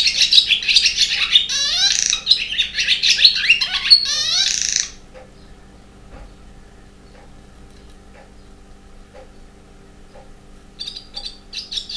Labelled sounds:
Barn Swallow (Hirundo rustica)